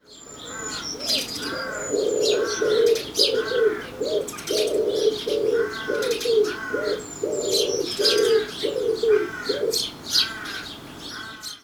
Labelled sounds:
Common Wood Pigeon (Columba palumbus)
- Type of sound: song
- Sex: male
- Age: adult
- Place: Riverside Cottages, Deanston, United Kingdom
- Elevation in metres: 30
- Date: 2022-03-24 06:05